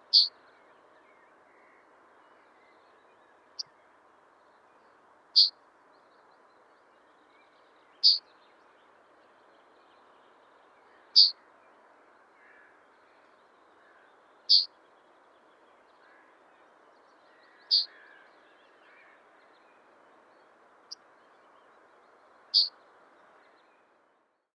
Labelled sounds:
Yellowhammer (Emberiza citrinella)
- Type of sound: call